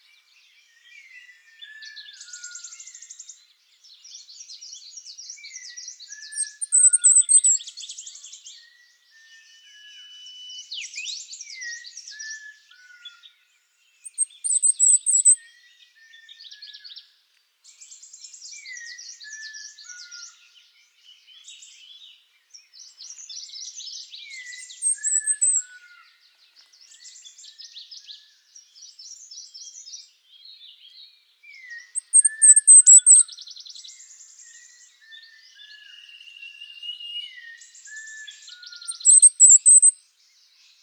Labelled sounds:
Chestnut-crowned Warbler (Phylloscopus castaniceps)
- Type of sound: song